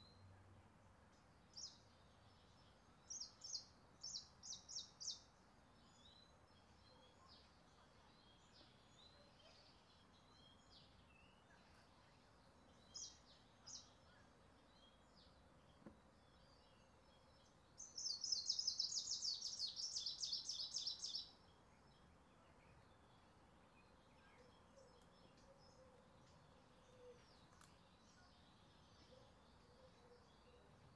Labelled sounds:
Greenish Warbler (Phylloscopus trochiloides)
- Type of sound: song